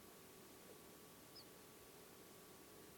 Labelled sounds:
Ortolan Bunting (Emberiza hortulana)
- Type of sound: flight call, nocturnal flight call, tsrp
- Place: Coudray, Mayenne, Pays de la Loire, France
- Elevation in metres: 70
- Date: 2020-09-01 02:30